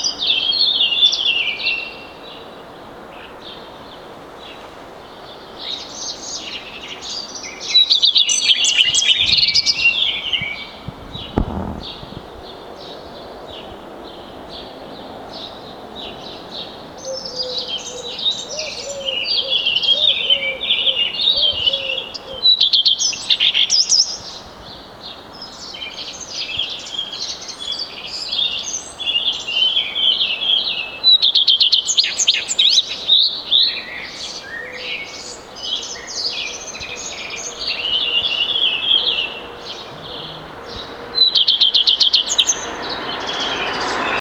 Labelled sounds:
Common Redstart (Phoenicurus phoenicurus)
- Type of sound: song